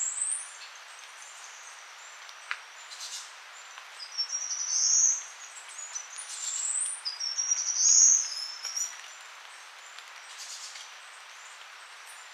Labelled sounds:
Ochre-breasted Tanager (Chlorothraupis stolzmanni)
- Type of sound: call